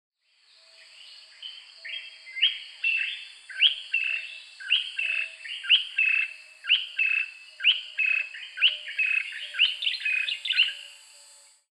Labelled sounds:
Greater Honeyguide (Indicator indicator)
- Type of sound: song
- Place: Kunkilling Forest Reserve, Fulladu West, Central River, Gambia
- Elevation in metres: 10
- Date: 2018-06-23 06:15